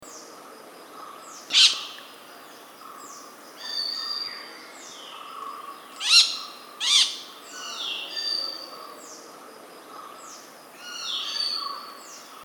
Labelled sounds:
Blue-winged Parakeet (Psittacula columboides)
- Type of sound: call
- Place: Thattekad Bird Sanctuary--Urulanthanni, Idukki County, Kerala, India
- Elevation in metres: 60
- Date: 2016-02-01 16:46